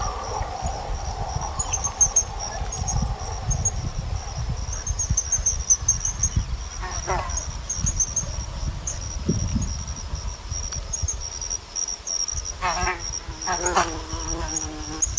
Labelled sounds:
Black-throated Sparrow (Amphispiza bilineata)
- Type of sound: begging call, call, song
- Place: Hwy. 15, Yava, Yavapai County, Arizona, United States
- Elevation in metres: 1100
- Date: 2017-08-07 07:30